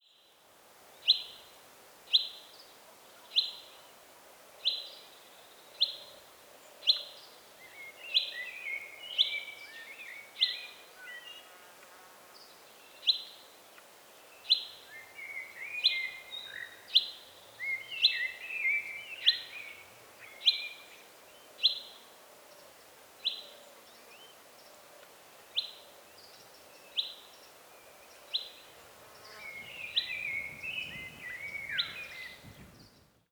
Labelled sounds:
Common Chaffinch (Fringilla coelebs)
- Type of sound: call
- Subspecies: spodiogenys
- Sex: male
- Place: Forêt du Remel, Menzel Jemil, Gouvernorat de Bizerte, Tunisia
- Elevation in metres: 70
- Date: 2015-05-11 17:30